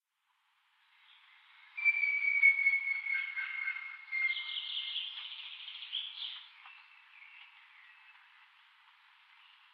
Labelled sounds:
Grey-headed Woodpecker (Picus canus)
- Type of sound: call
- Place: Lüganuse parish, Ida-Viru maakond, Estonia
- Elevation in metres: 70
- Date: 2015-05-01 19:30
- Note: No modification. Habitat: forrest